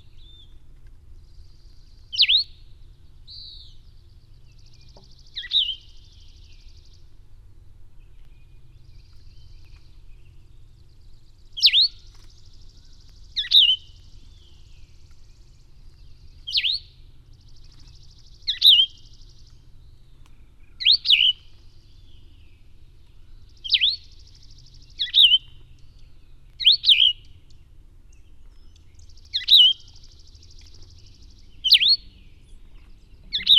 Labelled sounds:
Cassin's Vireo (Vireo cassinii)
- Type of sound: song